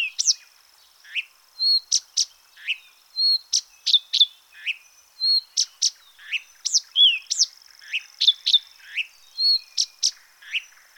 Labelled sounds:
Blyth's Reed Warbler (Acrocephalus dumetorum)